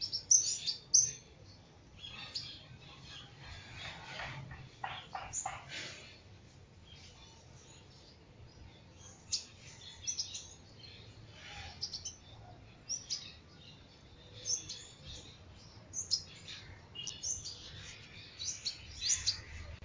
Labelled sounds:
Silver-beaked Tanager (Ramphocelus carbo)